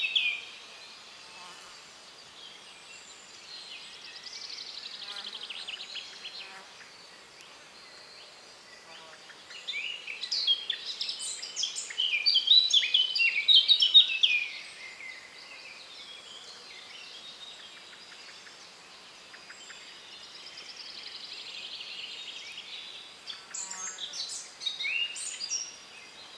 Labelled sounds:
Eurasian Blackcap (Sylvia atricapilla)
- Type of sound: song